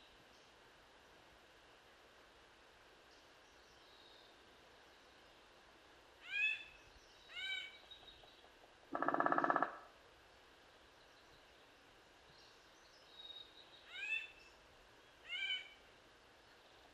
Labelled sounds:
Acorn Woodpecker (Melanerpes formicivorus)